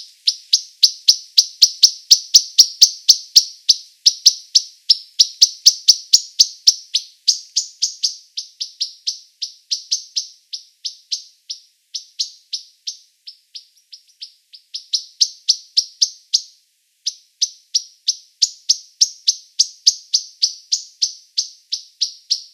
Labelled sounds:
North Island Robin (Petroica longipes)
- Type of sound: call